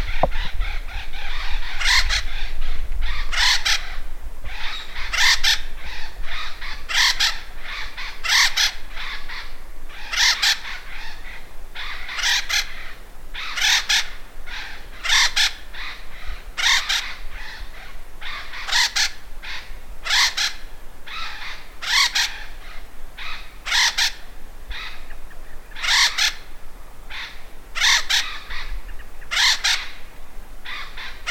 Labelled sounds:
Acorn Woodpecker (Melanerpes formicivorus)
- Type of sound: call